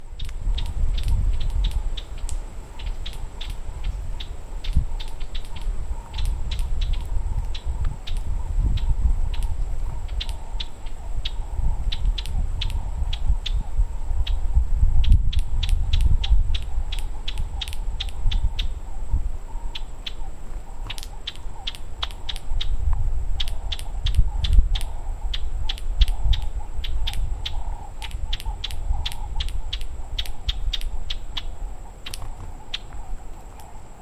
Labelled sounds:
Chinspot Batis (Batis molitor)
- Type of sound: call
- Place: Manyoni, Singida, Tanzania
- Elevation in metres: 1400
- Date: 2014-07-28 17:45
- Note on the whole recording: A pair record minutes before going to roost. It's mainly the female that is audible in this recording. The sound is best towards the middle of the recording (less Wind)